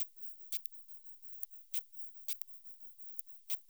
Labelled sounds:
Curve-tailed Plump Bush-cricket (Isophya camptoxypha)
- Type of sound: calling song
- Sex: male
- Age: adult
- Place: Mt Cindrel, clearing, 2013-07-11 loc.1, Romania
- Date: 2013-07-17 23:17
- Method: studio recording
- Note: male A